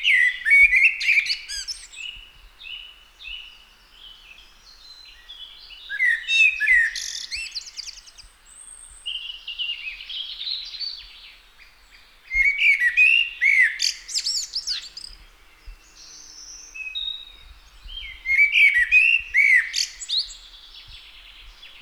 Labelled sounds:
Common Blackbird (Turdus merula)
- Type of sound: song